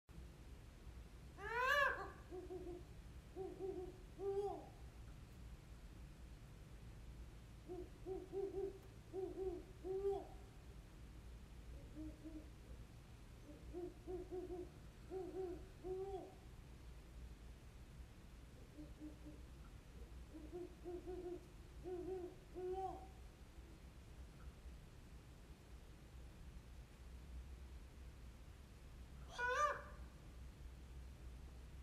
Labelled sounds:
Great Horned Owl (Bubo virginianus)
- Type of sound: call
- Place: Altadena, Los Angeles County, California, United States
- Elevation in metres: 1840
- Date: 2019-11-10 03:19